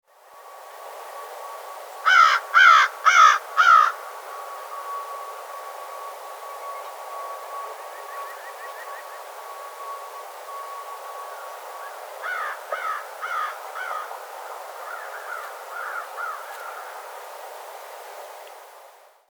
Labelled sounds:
American Crow (Corvus brachyrhynchos)
- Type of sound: call
- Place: Riverside South, Ottawa Division, Ontario, Canada
- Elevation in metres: 90
- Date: 2020-03-04 7:25
- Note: Extracted from a remote microphone recording over a roughly 2-hour interval straddling dawn. Neewer NW-800 > Steinberg UR12 > Raven Lite > amplification and high-pass filter (made necessary due to proximity to traffic). -10 °C, -19 °C with wind, sunny